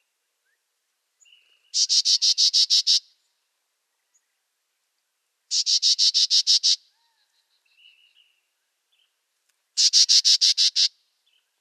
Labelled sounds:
Black-tailed Gnatcatcher (Polioptila melanura)